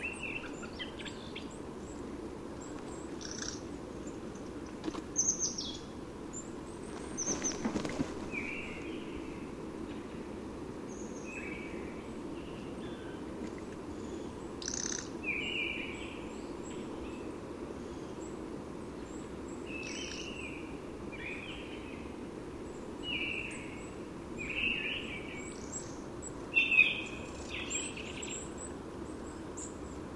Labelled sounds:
Mistle Thrush (Turdus viscivorus)